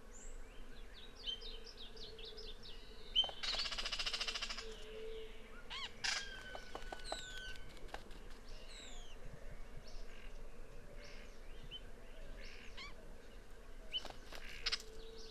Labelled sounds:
Streak-backed Oriole (Icterus pustulatus)
- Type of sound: call